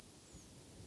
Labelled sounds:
Red-throated Pipit (Anthus cervinus)
- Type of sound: flight call
- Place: Honnelles, Hainaut, Région wallonne, Belgium
- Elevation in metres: 70
- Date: 2016-09-10 10:00
- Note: cri d'un oiseau en migration, entendu une fois. Pas observé